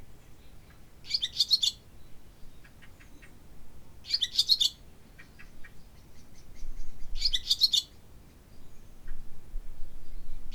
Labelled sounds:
Barn Swallow (Hirundo rustica)
- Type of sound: call